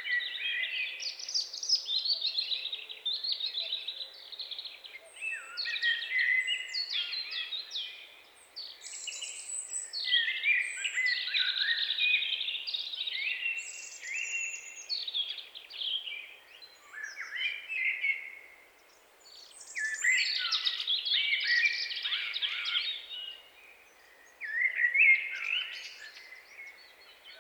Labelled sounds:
European Robin (Erithacus rubecula)
- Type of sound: song